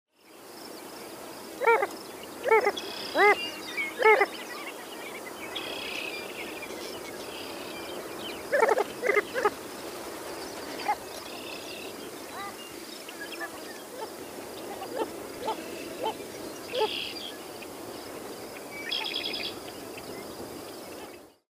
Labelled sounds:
Wilson's Phalarope (Phalaropus tricolor)
- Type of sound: call, flight call
- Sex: female
- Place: Bowdoin National Wildlife Refuge, Phillips Co., Montana, United States
- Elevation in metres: 700
- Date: 2015-06-03 08:40
- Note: in small shallow pond, took flight